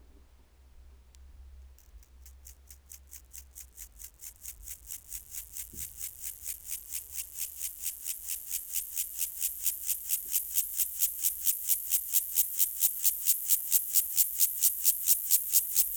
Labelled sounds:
Gomphocerus sibiricus
- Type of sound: calling song, courtship song
- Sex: male
- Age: adult
- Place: Heiligenblut, Austria
- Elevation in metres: 1800
- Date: 2003-08-01
- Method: studio recording
- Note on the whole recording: Specimen CO with female, 30°C